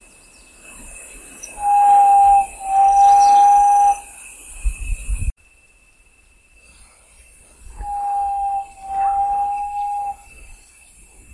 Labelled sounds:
Slaty-breasted Tinamou (Crypturellus boucardi)
- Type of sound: song
- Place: La Tirimbina Lodge, Costa Rica
- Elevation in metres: 160
- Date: 2016-03-17 08:30
- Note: Filtered for noise, intervals shortened, bird recorded at close range, on ground in tree fall gap in rainforest. Male and female present